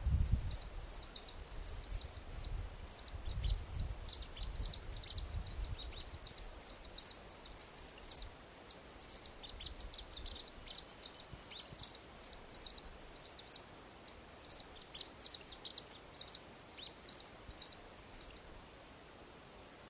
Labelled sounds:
Glossy Flowerpiercer (Diglossa lafresnayii)
- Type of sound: song